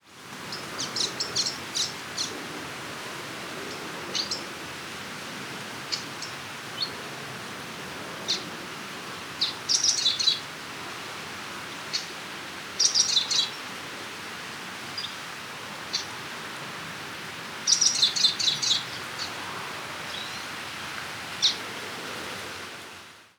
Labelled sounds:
Common Waxbill (Estrilda astrild)
- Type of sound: call, song
- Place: Ribeira da Assêca - Ponte São Domingos, Tavira, Faro, Portugal
- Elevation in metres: 10
- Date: 2021-09-12 10:55